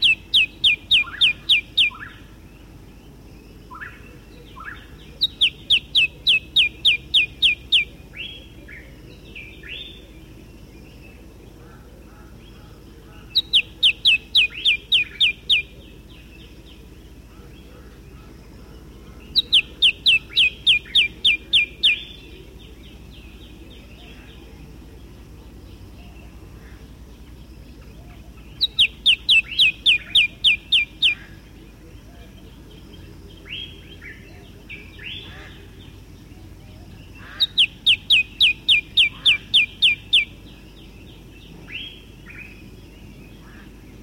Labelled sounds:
Splendid Sunbird (Cinnyris coccinigastrus)
- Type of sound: song